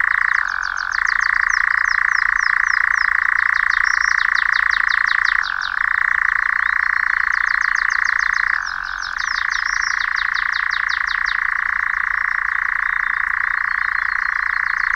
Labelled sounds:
European Nightjar (Caprimulgus europaeus)
- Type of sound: song